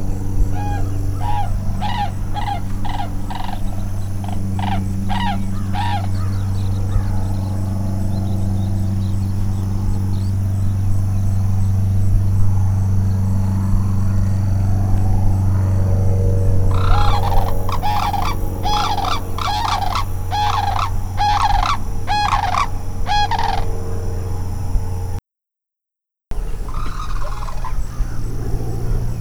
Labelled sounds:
Sandhill Crane (Antigone canadensis)
- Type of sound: call, duet
- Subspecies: pratensis
- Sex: female, male
- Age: adult
- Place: Birdwalk, Myakka River State Park, Sarasota County, Florida, United States
- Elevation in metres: 0
- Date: 2024-03-05 18:38
- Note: Same unseen pair, recorded ~3 minutes after XC880940. First a unison call duet with female starting. In the second clip, the female gives a broken rattle call as if to start another unison call, but the male does not respond